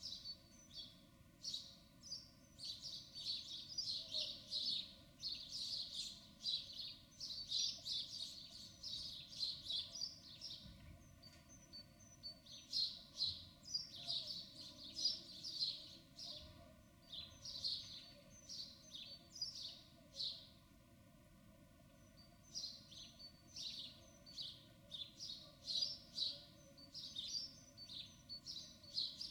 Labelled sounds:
House Sparrow (Passer domesticus)